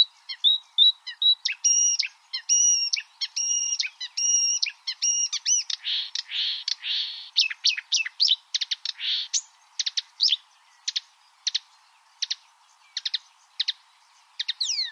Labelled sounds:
Marsh Warbler (Acrocephalus palustris)
- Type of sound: song